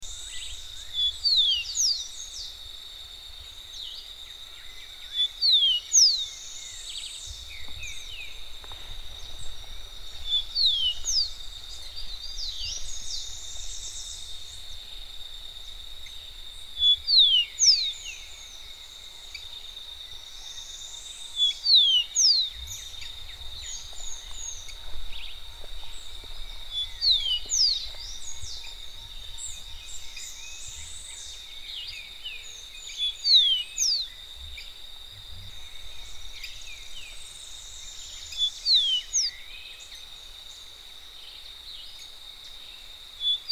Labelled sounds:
Rufous-collared Sparrow (Zonotrichia capensis)
- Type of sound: song
- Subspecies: subtorquata
- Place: Forestal Belga (Cruce Caballero), San Pedro, Misiones, Argentina
- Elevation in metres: 420
- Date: 2019-10-13 10:00
- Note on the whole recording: BLL520-10 "AVES ARGENTINAS/AOP Inventario Fauna"